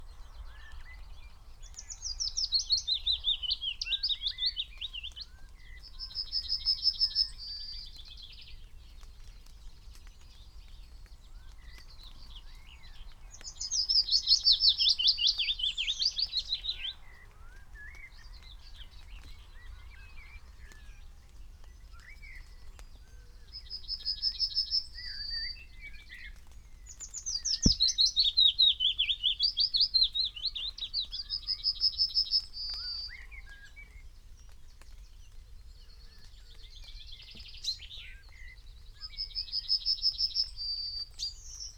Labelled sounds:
Willow Warbler (Phylloscopus trochilus)
- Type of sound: song
- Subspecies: trochilus
- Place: Ryedale District, (near Helperthorpe), North Yorkshire, England, United Kingdom
- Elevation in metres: 80
- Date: 2020-06-16 06:41